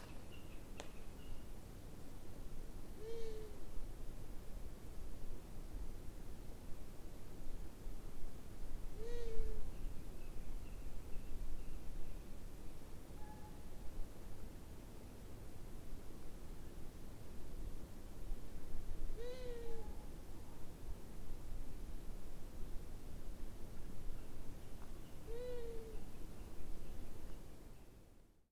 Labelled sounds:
Long-eared Owl (Asio otus)